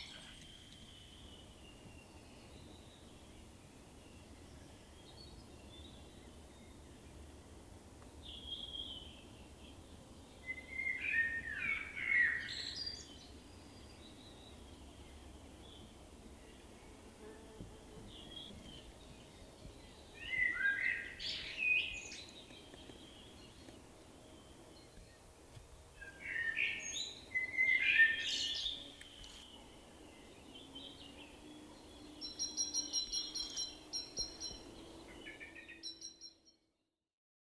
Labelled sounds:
Common Blackbird (Turdus merula)
- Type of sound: song